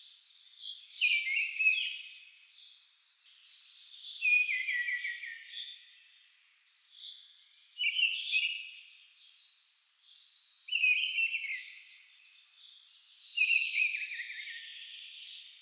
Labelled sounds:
Mistle Thrush (Turdus viscivorus)
- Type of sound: song